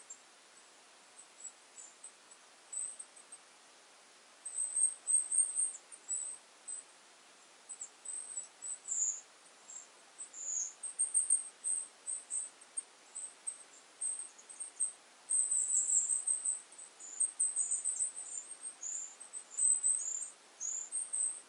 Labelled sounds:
Goldcrest (Regulus regulus)
- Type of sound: call